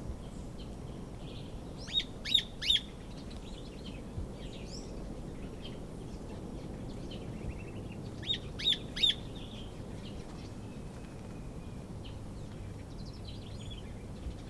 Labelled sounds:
Orange-eyed Thornbird (Phacellodomus erythrophthalmus)
- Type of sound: Song